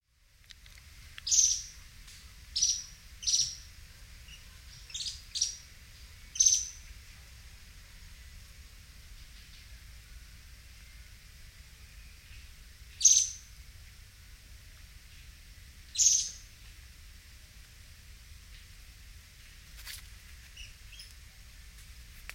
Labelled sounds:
Ochre-breasted Foliage-gleaner (Anabacerthia lichtensteini)
- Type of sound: song
- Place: Urussanga, Santa Catarina, Brazil
- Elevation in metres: 170
- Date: 2016-05-23 09:30